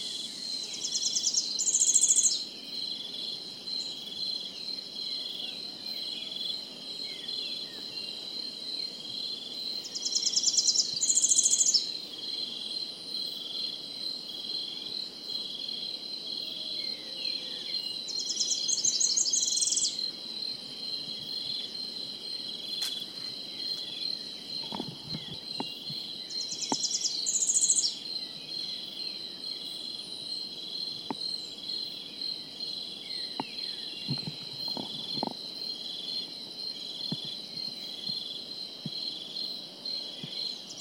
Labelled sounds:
Tropical Parula (Setophaga pitiayumi)
- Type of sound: song